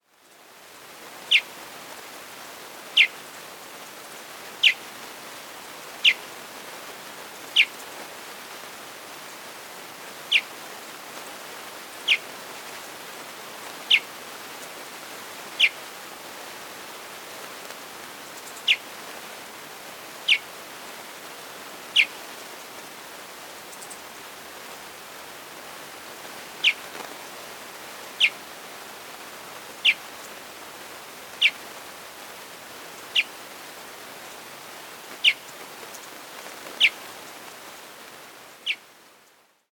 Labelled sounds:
Purple Martin (Progne subis)
- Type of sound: begging call
- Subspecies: hesperia
- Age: juvenile
- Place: Tucson Mountain Park, Pima County, Arizona, United States
- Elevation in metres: 750
- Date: 2022-09-24 08:42
- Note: Calls from a fledgling. Rather heavy filtering applied to mitigate equipment power source malfunction